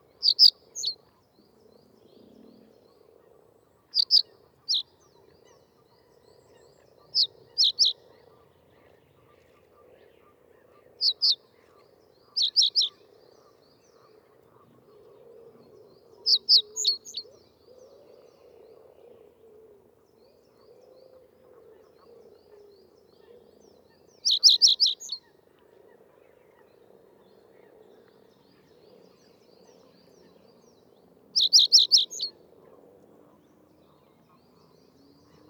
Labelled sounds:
Common Reed Bunting (Emberiza schoeniclus)
- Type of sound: song